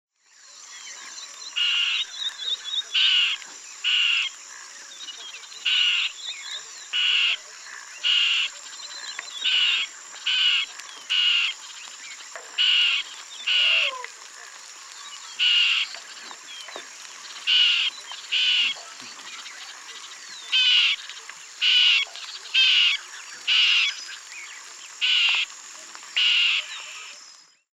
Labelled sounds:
Indian Grassbird (Graminicola bengalensis)